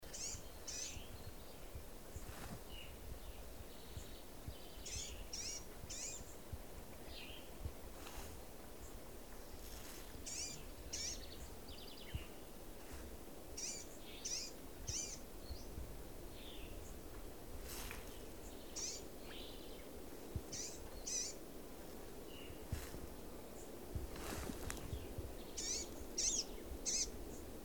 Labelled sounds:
Blue-grey Gnatcatcher (Polioptila caerulea)
- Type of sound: call
- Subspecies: amoenissima
- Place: La Corona Arriba, Sierra San Pedro Martir, Baja California, Mexico
- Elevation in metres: 2400
- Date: 2001-06-16